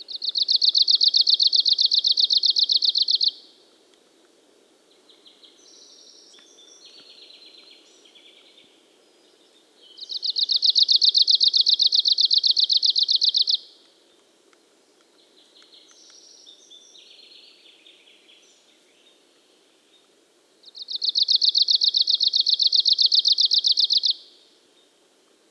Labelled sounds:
Arctic Warbler (Phylloscopus borealis)
- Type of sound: song